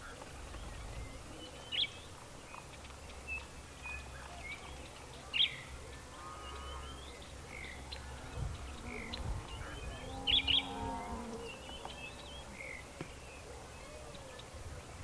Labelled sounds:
Yellow-throated Bush Sparrow (Gymnoris superciliaris)
- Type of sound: call
- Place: Port Alfred, Western District, Eastern Cape, South Africa
- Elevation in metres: 80
- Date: 2016-08-27 07:30
- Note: Bird heard calling from thorn trees in the early morning